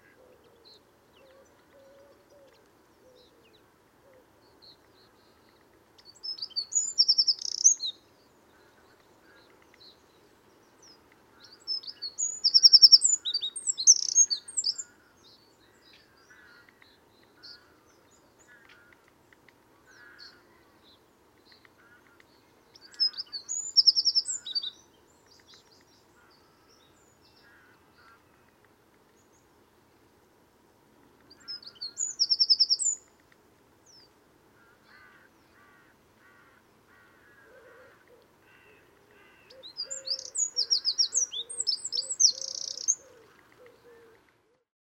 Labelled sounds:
Eurasian Wren (Troglodytes troglodytes)
- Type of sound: song